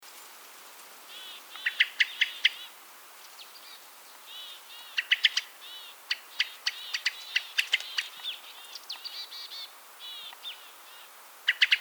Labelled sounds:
Red-throated Thrush (Turdus ruficollis)
- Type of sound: call
- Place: Mungunmorit, Töv (not exact location), Mongolia
- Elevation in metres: 1600
- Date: 2017-06-06 10:29